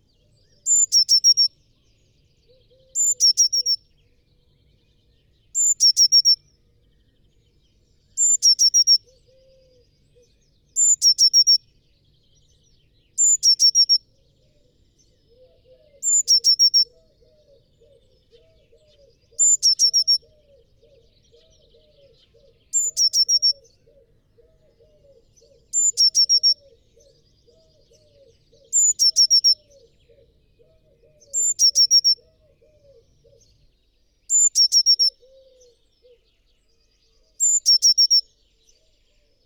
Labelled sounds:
Eurasian Blue Tit (Cyanistes caeruleus)
- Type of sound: call